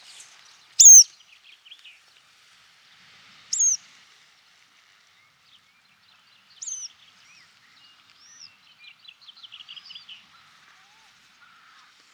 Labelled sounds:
Red-throated Pipit (Anthus cervinus)
- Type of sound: flight call
- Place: Rogliano, Haute-Corse, Corse, France
- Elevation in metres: 0
- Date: 2023-05-01 09:00